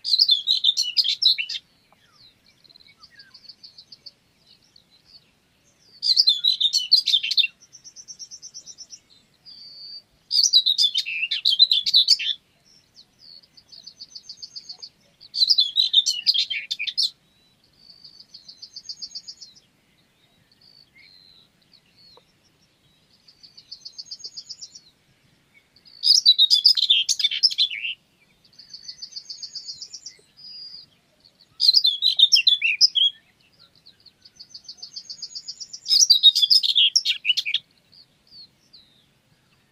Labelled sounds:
Common Whitethroat (Curruca communis)
- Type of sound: song